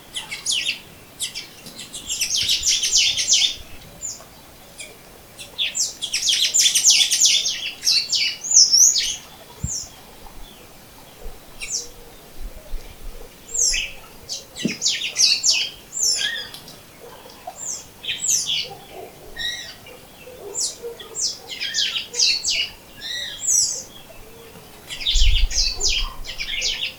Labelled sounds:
Sayaca Tanager (Thraupis sayaca)
- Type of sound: song
- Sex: female, male
- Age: adult
- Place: Reserva do Setor Sítio de Recreio Caraíbas-Goiânia, Goiás, Brazil
- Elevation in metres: 750
- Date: 2021-05-21 14:30